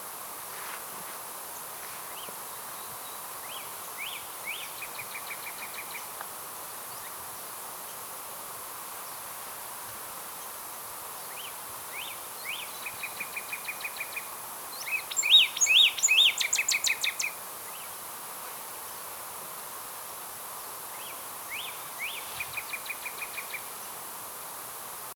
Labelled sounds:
Northern Cardinal (Cardinalis cardinalis)
- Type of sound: song